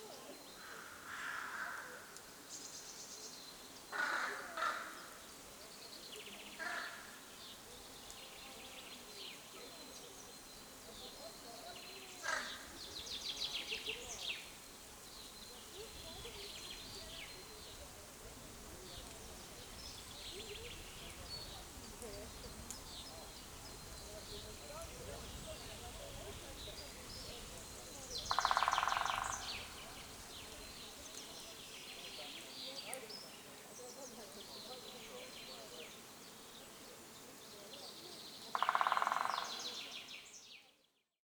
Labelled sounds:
Great Spotted Woodpecker (Dendrocopos major)
- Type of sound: drumming